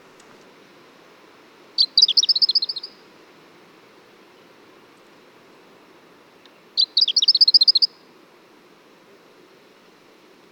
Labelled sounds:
Pink Robin (Petroica rodinogaster)
- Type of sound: song